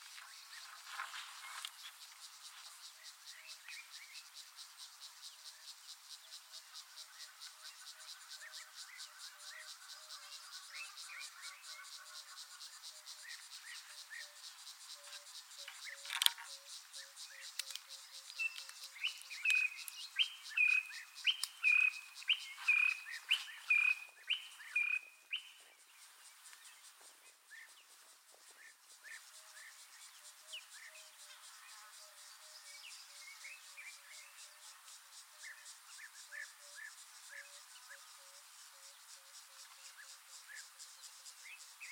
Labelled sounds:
Greater Honeyguide (Indicator indicator)
- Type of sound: call